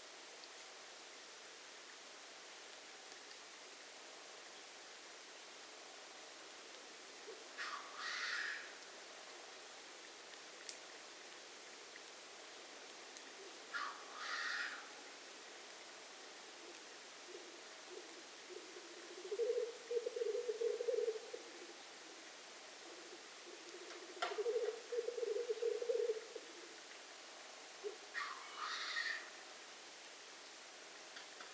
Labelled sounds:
Black Grouse (Lyrurus tetrix)